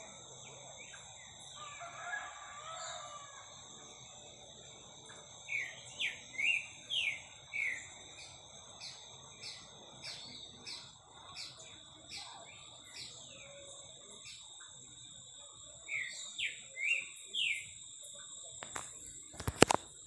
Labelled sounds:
Streaked Saltator (Saltator striatipectus)
- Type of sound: song